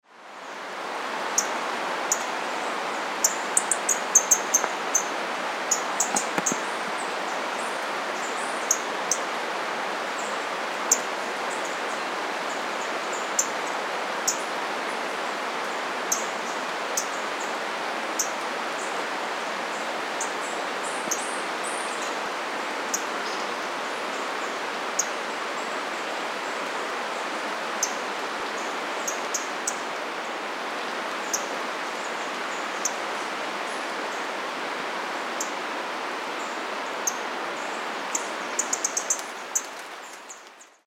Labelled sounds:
Three-striped Warbler (Basileuterus tristriatus)
- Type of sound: call
- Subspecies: tristriatus
- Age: adult
- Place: RE Cerro Plateado (west border) - Cordillera del Cóndor, Ecuador
- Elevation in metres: 2000
- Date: 2016-04-30 17:00